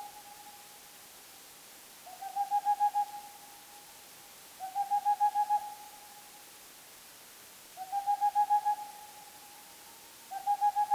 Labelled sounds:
Boreal Owl (Aegolius funereus)
- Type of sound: song